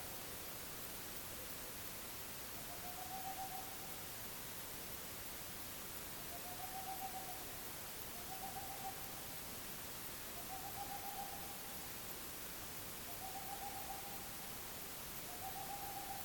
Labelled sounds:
Boreal Owl (Aegolius funereus)